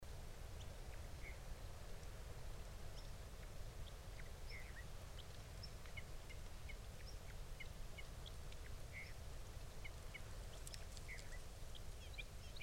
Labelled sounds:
Red Crossbill (Loxia curvirostra)
- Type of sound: call, song
- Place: Sierra de Segura (near Don Domingo), Jaén, Andalucía, Spain
- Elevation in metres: 1700
- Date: 2021-11-06